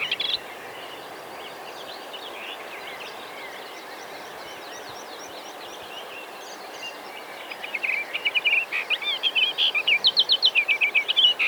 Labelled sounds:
Booted Warbler (Iduna caligata)
- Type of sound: song